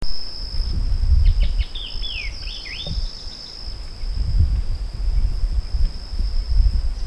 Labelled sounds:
Yellow-eyed Babbler (Chrysomma sinense)
- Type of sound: call
- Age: adult
- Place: Yinmabin (near Chaunggauk), Yinmarbin, Sagaing Region, Myanmar
- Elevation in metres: 160
- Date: 2006-09-01 07:30